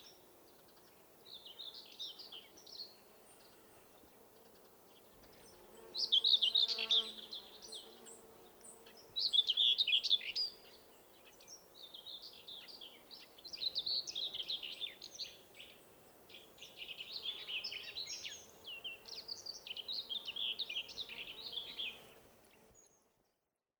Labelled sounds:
Common Whitethroat (Curruca communis)
- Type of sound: song